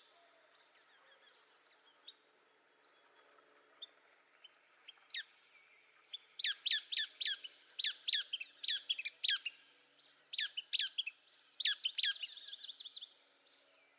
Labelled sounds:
Brown-headed Nuthatch (Sitta pusilla)
- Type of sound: call